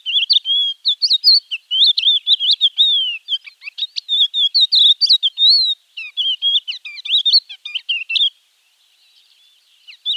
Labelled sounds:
Thekla's Lark (Galerida theklae)